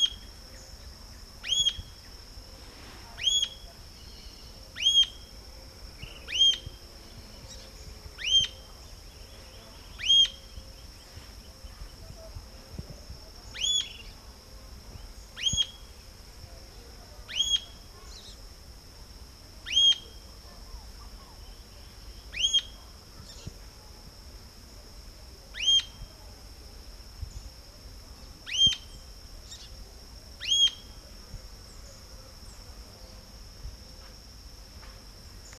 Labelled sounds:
Rufous-tailed Jacamar (Galbula ruficauda)
- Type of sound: Call